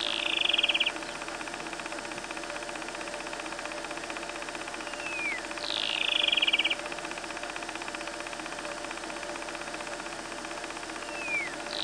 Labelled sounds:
African Rock Pipit (Anthus crenatus)